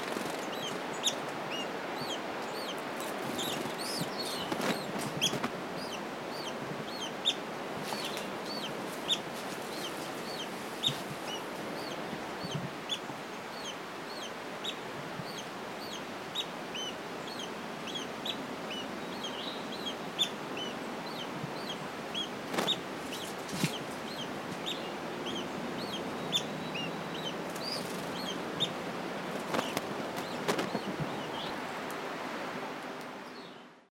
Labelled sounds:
Pale-edged Flycatcher (Myiarchus cephalotes)
- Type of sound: call